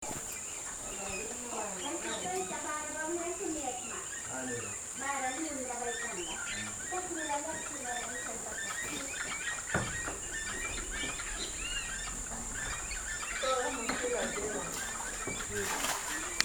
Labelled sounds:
Grey-headed Chachalaca (Ortalis cinereiceps)
- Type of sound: song
- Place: Las Marias, Gracias a Dios Department, Honduras
- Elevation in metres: 150
- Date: 2016-09-23 06:00
- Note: Sorry for human voices